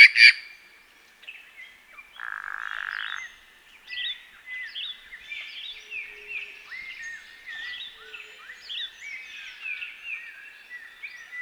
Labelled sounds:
Green Jay (Cyanocorax luxuosus)
- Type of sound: call